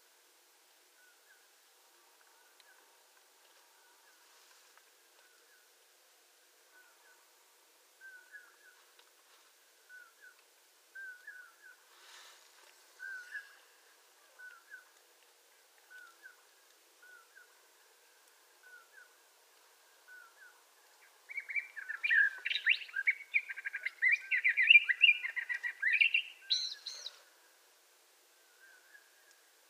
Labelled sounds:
Curve-billed Thrasher (Toxostoma curvirostre)
- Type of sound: dawn song